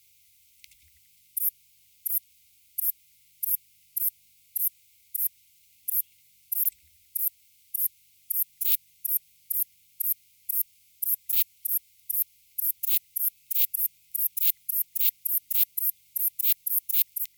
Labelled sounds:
Ephippiger diurnus
- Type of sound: calling song
- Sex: male
- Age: adult
- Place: Col de la Croix Haute noerdl. Digne, France
- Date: 1980-09-02
- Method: studio recording
- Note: Filename: epep8010.wav; tape no.: U19/80r; mit CH1004